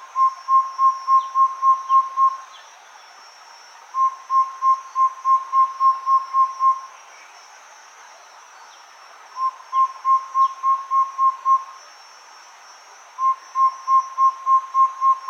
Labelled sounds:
White-spotted Flufftail (Sarothrura pulchra)
- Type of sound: song